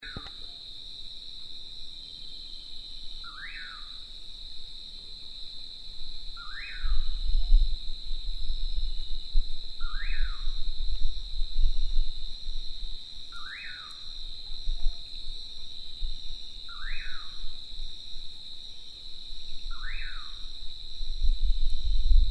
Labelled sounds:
Pauraque (Nyctidromus albicollis)
- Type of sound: song
- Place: Reserva Forestal Protectora (RFP) Cerro de Quininí, Tibacuy, Cundinamarca, Colombia
- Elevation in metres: 1700
- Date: 2015-09-09 06:10